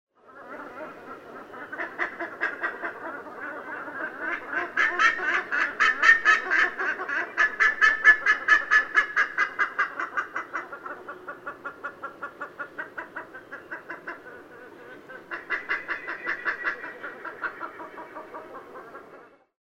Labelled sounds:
Black-faced Ibis (Theristicus melanopis)
- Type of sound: call
- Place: PN Puyehue-Aguas Calientes, X Región, Chile
- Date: 2018-12-02 19:00